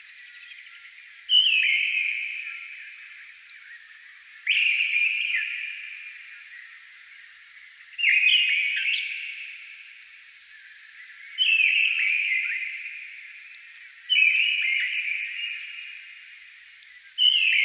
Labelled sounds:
Mistle Thrush (Turdus viscivorus)